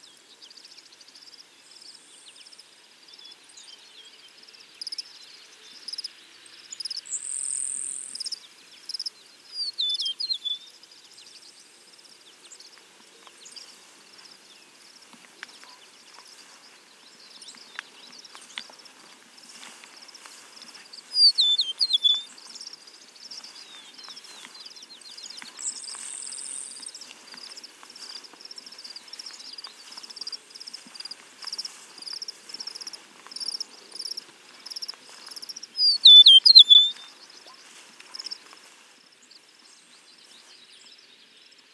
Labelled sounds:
Eastern Meadowlark (Sturnella magna)
- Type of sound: song